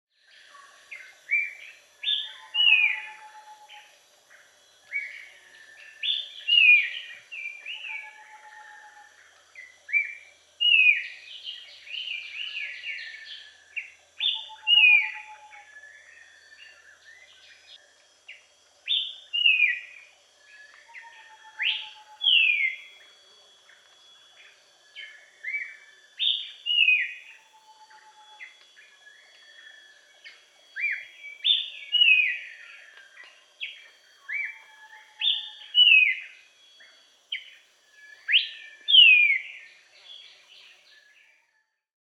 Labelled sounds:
Horsfield's Babbler (Malacocincla sepiaria)
- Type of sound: song
- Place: Blau trail. Taman Negara, Pahang, Malaysia
- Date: 2014-06-02 09:30